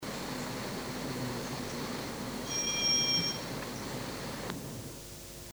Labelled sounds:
White-eared Solitaire (Entomodestes leucotis)
- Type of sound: song
- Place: Huánuco: Paty Trail, Peru
- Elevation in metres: 2150
- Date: 1983-11-20